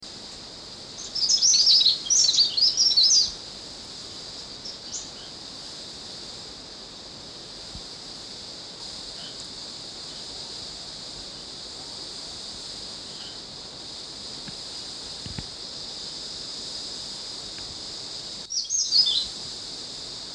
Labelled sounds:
Island Leaf Warbler (Phylloscopus poliocephalus)
- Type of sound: song
- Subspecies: becki
- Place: Turipava to Mt Mbutohaina, Guadalcanal, Solomon Islands
- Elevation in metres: 1400
- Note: GPS: co-ordinates = Mt Mbutohaina